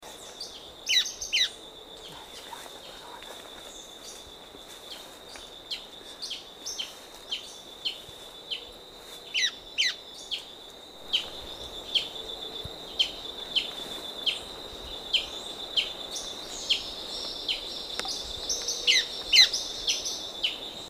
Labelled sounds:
Black-hooded Antwren (Formicivora erythronotos)
- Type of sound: call
- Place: Pereque, Brazil